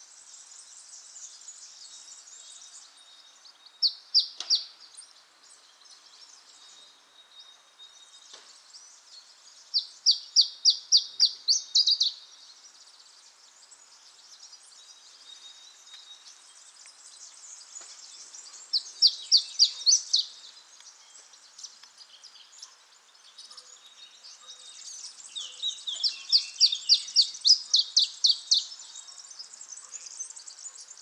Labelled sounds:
Iberian Chiffchaff (Phylloscopus ibericus)
- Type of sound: song